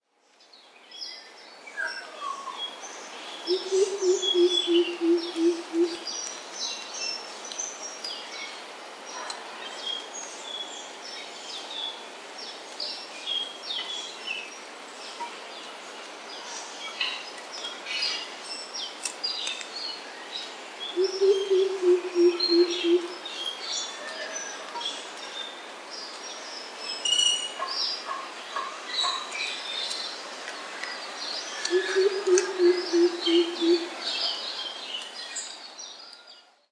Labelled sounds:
Greater Coucal (Centropus sinensis)
- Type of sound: song
- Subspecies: intermedius
- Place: BirdLife International (Asia) Office, Singapore
- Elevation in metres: 10
- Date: 2017-11-24 14:30